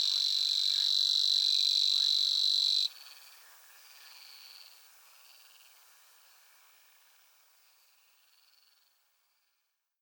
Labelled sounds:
Savi's Warbler (Locustella luscinioides)
- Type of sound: song